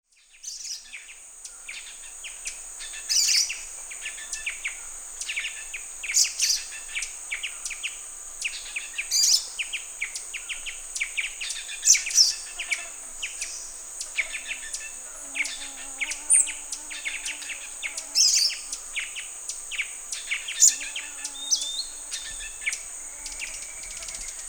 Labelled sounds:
Yellow-bellied Dacnis (Dacnis flaviventer)
- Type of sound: chamado
- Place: Tabajara - Igarapé do Marmelo - MD do Machado, Brazil
- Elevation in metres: 100
- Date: 2018-07-04 12:15